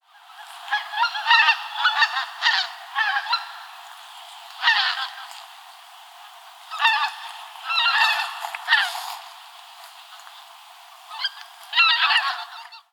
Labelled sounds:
Greater White-fronted Goose (Anser albifrons)
- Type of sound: flight call
- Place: Germany Riesewohld 1, Dithmarschen, Schleswig-Holstein, Germany
- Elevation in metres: 60
- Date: 2013-04-13 15:21